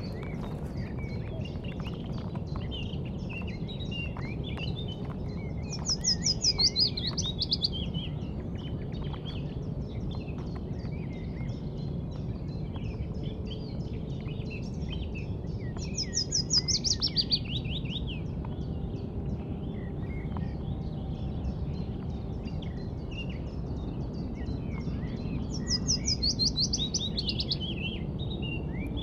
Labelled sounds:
Willow Warbler (Phylloscopus trochilus)
- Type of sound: song
- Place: Mykolaiv, Mykolaivs'kyi district, Lviv Oblast, Ukraine
- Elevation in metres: 280
- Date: 2023-04-28 06:00